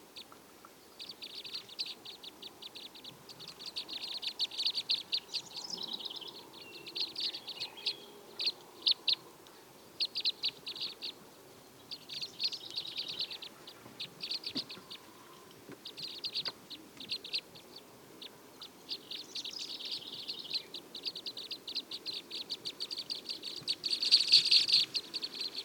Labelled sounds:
Red Crossbill (Loxia curvirostra)
- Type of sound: call
- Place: Dechambeau Creek, NW Mono Basin, Mono County, California, United States
- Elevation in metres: 2100
- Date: 2016-05-31 18:00